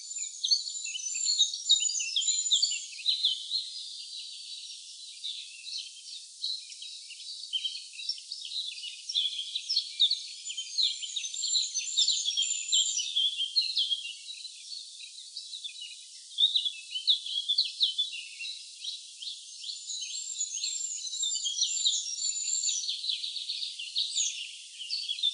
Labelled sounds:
Goldcrest (Regulus regulus)
- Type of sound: song